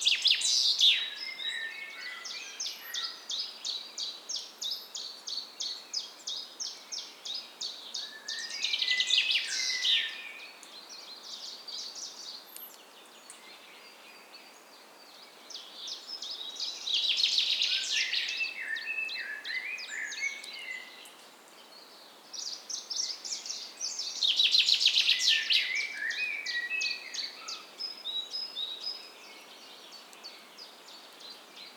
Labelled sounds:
Common Chaffinch (Fringilla coelebs)
- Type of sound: song